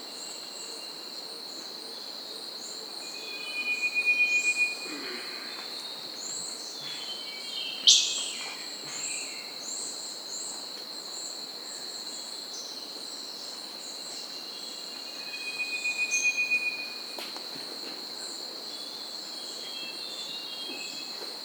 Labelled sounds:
Papuan Treecreeper (Cormobates placens)
- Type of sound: song